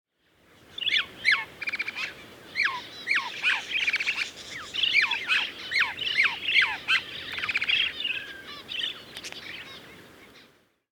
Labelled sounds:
Black-faced Woodswallow (Artamus cinereus)
- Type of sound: song
- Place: Sturt NP, Olive Downs area, New South Wales, Australia
- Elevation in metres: 190
- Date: 2020-08-27 08:30